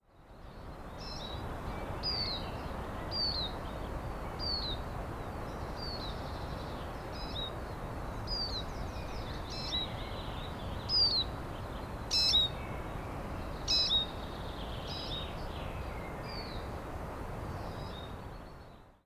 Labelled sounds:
Eurasian Siskin (Spinus spinus)
- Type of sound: call, flight call
- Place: Kõrgessaare Parish, Hiiumaa, Estonia
- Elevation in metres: 20
- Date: 2020-05-13 10:00